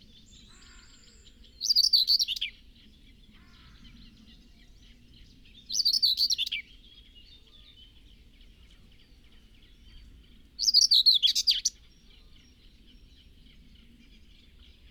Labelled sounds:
Common Whitethroat (Curruca communis)
- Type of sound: song